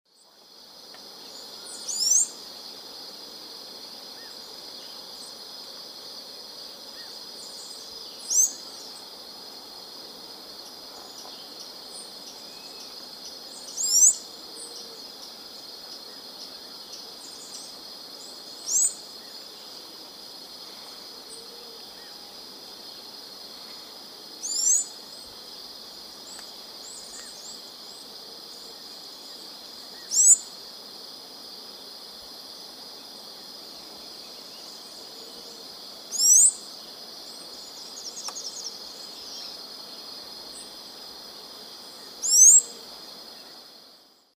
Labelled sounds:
Palm Tanager (Thraupis palmarum)
- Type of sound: call
- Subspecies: melanoptera
- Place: Zamora-Chinchipe: Between Palanda and Zumba, Ecuador
- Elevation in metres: 1150